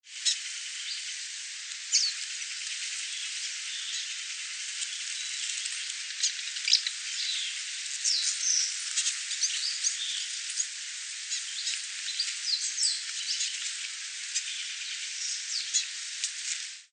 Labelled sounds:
Saffron Siskin (Spinus siemiradzkii)
- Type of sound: call
- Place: Machalilla NP, Manabí, Ecuador
- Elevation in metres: 0
- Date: 1993-12-30 10:00
- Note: ID certainty 100%. (Archiv. tape 24 side A track 32 seq. A)